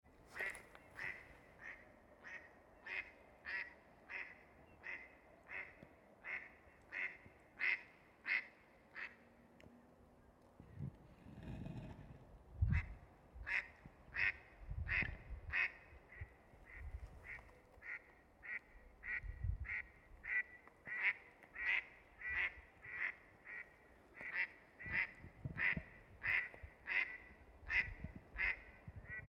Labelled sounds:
Mallard (Anas platyrhynchos)
- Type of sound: call
- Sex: male
- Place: Gmina Czechowice-Dziedzice (near Zabrzeg), Bielsko County, śląskie, Poland
- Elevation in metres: 240
- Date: 2016-03-15 08:00